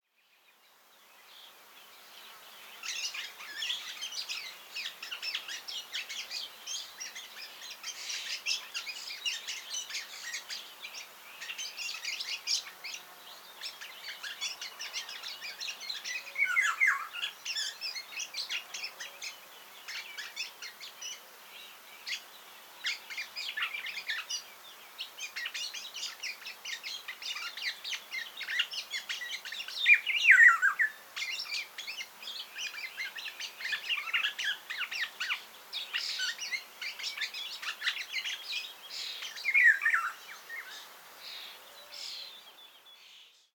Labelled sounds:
Eurasian Golden Oriole (Oriolus oriolus)
- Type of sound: song
- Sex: male
- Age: adult
- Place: Valle del Guadiato (near Villaviciosa de Córdoba), Córdoba, Andalucía, Spain
- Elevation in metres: 320
- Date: 2022-05-26
- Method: in the hand